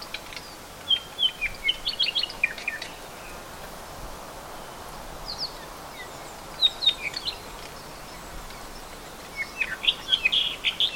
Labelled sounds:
Apapane (Himatione sanguinea)
- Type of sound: song